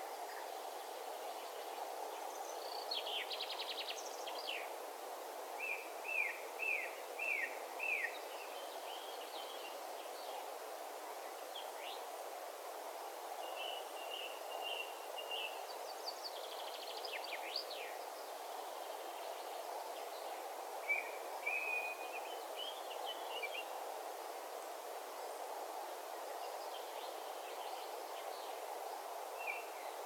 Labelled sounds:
Song Thrush (Turdus philomelos)
- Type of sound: song